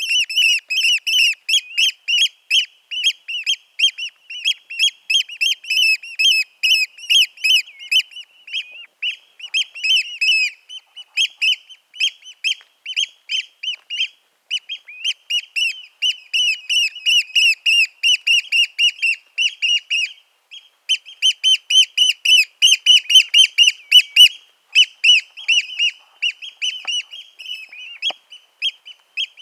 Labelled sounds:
Eurasian Oystercatcher (Haematopus ostralegus)